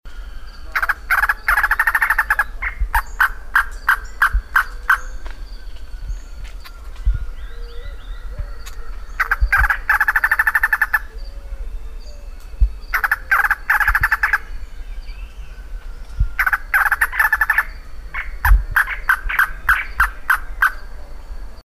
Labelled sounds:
Bananal Antbird (Cercomacra ferdinandi)
- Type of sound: song
- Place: Pium, Tocantins State, Brazil
- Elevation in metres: 182
- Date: 2008-07-10 08:10